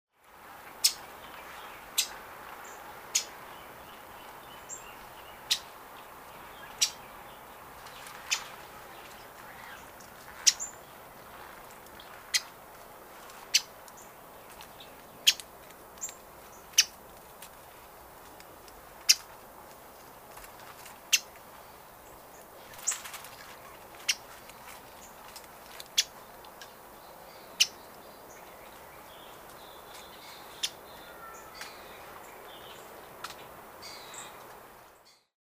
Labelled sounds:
Ovenbird (Seiurus aurocapilla)
- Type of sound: song
- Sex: male
- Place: Lori Wilson Park, Cocoa Beach, Brevard County, Florida, United States
- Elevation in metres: 0
- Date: 2018-04-10 09:19